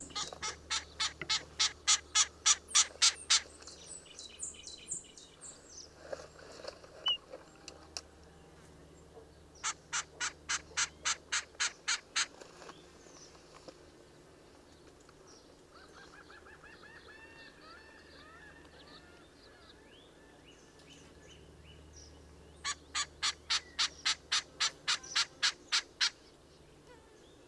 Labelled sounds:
Gila Woodpecker (Melanerpes uropygialis)
- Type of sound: song
- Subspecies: uropygialis
- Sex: female
- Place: Ahome, Sinaloa, Mexico
- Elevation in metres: 50
- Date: 2020-03-14 09:30
- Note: wildtronics mono amplified , DR05 tascam audacity normalized -10 db